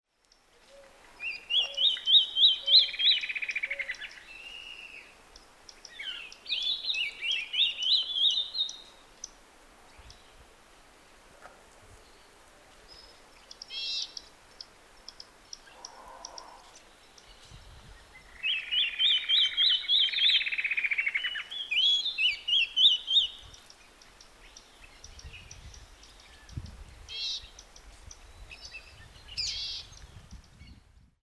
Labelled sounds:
Masked Gnatcatcher (Polioptila dumicola)
- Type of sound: song
- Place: Posse, Goiás, Brazil
- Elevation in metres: 800
- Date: 2013-08-28 10:00